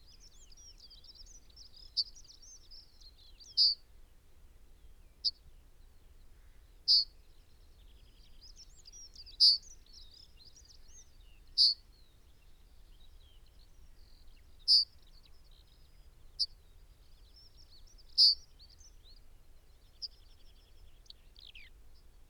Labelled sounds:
Yellowhammer (Emberiza citrinella)
- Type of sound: call